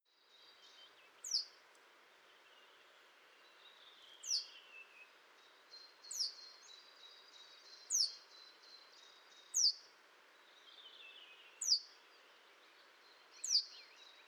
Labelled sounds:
Common Reed Bunting (Emberiza schoeniclus)
- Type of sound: call
- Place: Sandvika, Lierne, Trøndelag, Norway
- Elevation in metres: 500
- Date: 2021-05-19 09:45